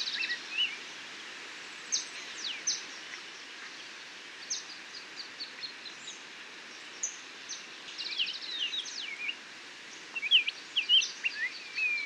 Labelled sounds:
Black-backed Grosbeak (Pheucticus aureoventris)
- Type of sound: song